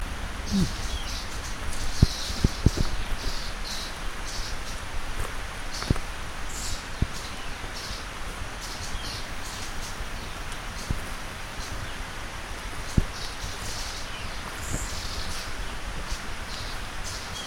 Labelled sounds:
Spot-winged Antbird (Myrmelastes leucostigma)
- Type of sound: call
- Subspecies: subplumbeus
- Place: Track to west from Via Nuevo Paraiso, in directon of river and Shaime. Barrio San Juan. Nangaritza, Zamora Chinchipe, Ecuador
- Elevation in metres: 950
- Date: 2020-02-01 16:37